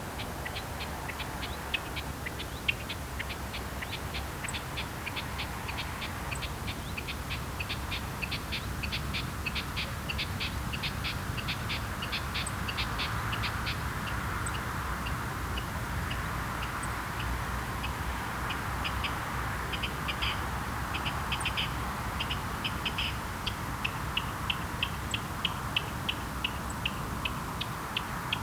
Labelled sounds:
Red-legged Partridge (Alectoris rufa)